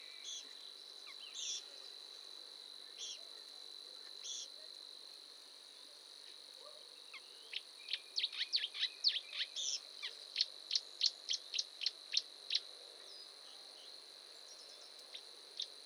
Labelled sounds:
Marsh Warbler (Acrocephalus palustris)
- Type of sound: song
- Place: Gif-sur-Yvette, Essonne, Île-de-France, France
- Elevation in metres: 70
- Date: 2020-06-25 21:30